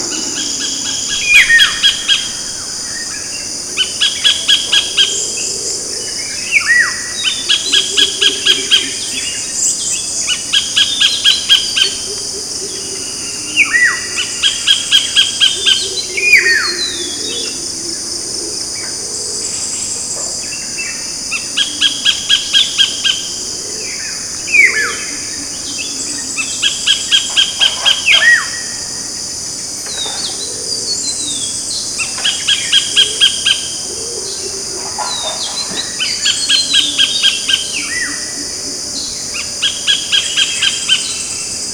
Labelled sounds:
Collared Kingfisher (Todiramphus chloris)
- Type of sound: song
- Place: Manipur NP (aka Mt Harriet) gate, India
- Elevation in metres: 117
- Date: 2022-04-14 07:19